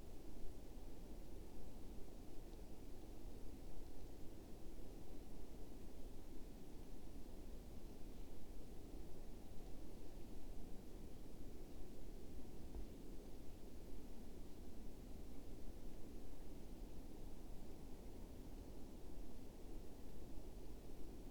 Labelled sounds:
Great Grey Owl (Strix nebulosa)
- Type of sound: song